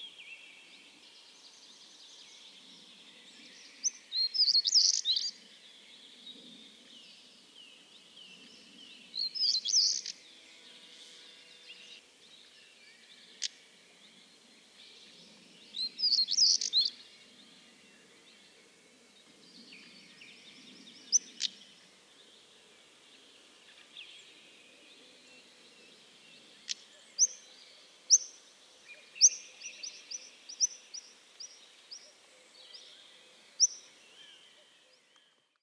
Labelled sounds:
European Stonechat (Saxicola rubicola)